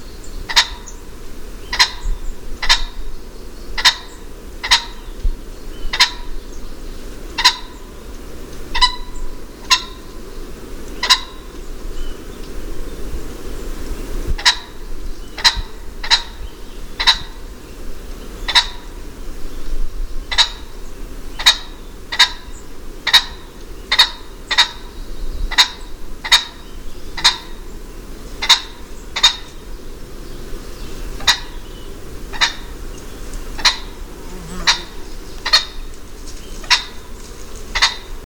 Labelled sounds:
Common Pheasant (Phasianus colchicus)
- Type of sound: alarm calls?